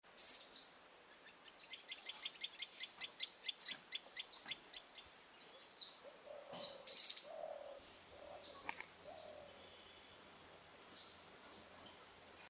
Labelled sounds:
Grey-headed Canary-flycatcher (Culicicapa ceylonensis)
- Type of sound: call
- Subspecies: calochrysea
- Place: Tiger Camp Lodge, Pampapuri, Uttarakhand, India
- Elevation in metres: 1200
- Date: 2011-03-03
- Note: calling from several trees in the grounds of the hotel